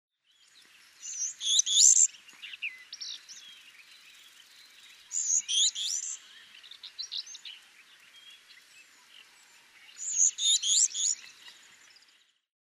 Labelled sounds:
Fiscal Flycatcher (Melaenornis silens)
- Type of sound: song
- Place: Spioenkop Dam area, Kwazulu-Natal, South Africa
- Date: 2014-10-27 13:00